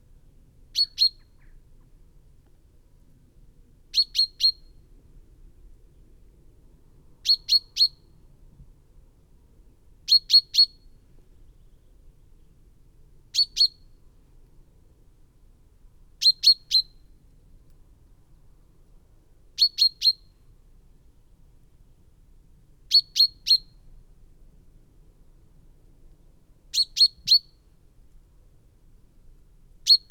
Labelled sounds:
Common Chaffinch (Fringilla coelebs)
- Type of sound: call